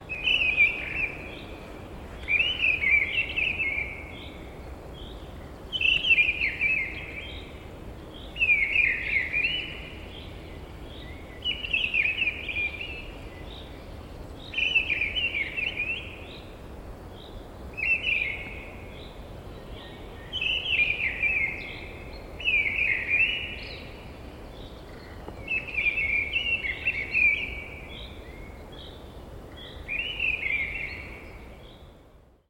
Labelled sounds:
Mistle Thrush (Turdus viscivorus)
- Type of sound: song
- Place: Berlin, Berlin, Germany
- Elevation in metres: 70
- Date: 2008-04-25 00:00